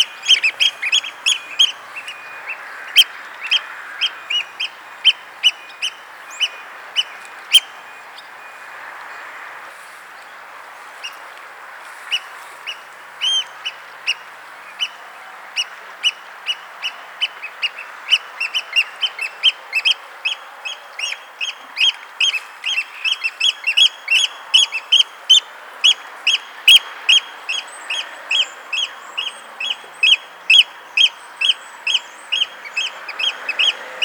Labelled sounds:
Eurasian Oystercatcher (Haematopus ostralegus)
- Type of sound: call